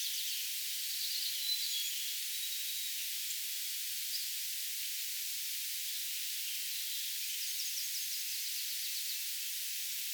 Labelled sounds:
Nashville Warbler (Leiothlypis ruficapilla)
- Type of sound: song